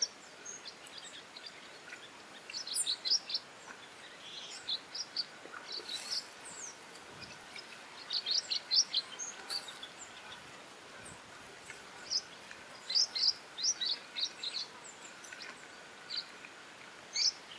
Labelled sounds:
Cobalt-rumped Parrotlet (Forpus xanthopterygius)
- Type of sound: song